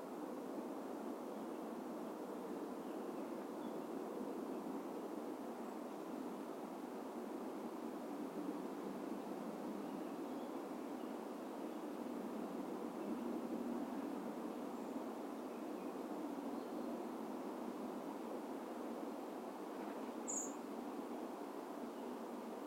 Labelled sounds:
Eurasian Blackcap (Sylvia atricapilla)
- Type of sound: song